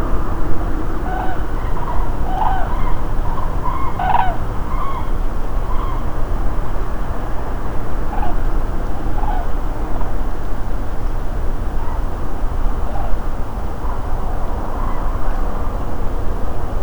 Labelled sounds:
Common Crane (Grus grus)
- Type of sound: nocturnal flight call